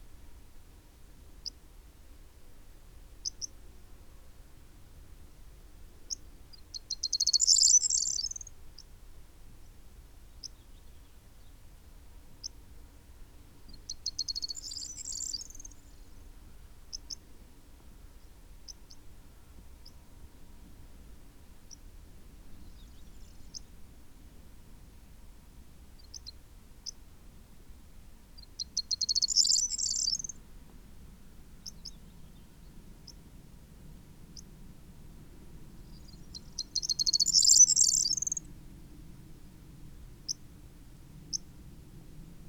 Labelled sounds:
Corn Bunting (Emberiza calandra)